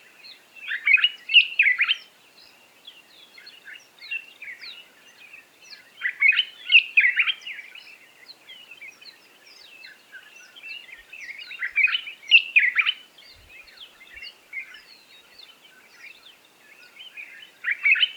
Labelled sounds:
African Red-eyed Bulbul (Pycnonotus nigricans)
- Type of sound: call